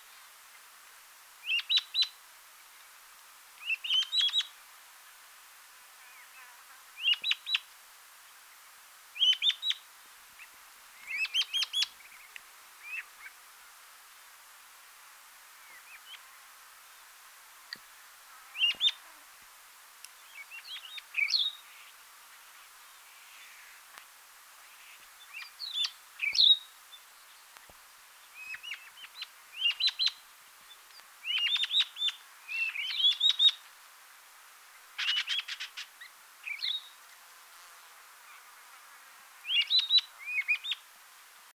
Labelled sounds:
Chestnut-crowned Babbler (Pomatostomus ruficeps)